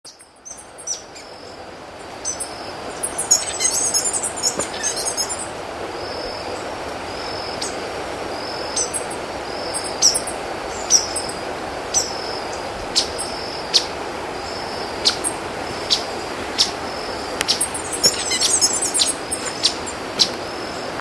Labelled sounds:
Buff-throated Warbling Finch (Microspingus lateralis)
- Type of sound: call
- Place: Bocaina - SP, Brazil
- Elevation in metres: 1
- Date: 2010-05-09 13:00